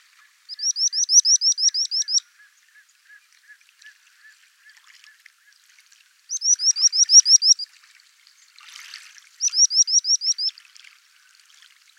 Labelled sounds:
Common Sandpiper (Actitis hypoleucos)
- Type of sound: flight call
- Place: Berre-l'Étang, Bouches-du-Rhône, Provence-Alpes-Côte d'Azur, France
- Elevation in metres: 0
- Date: 2018-11-13 11:30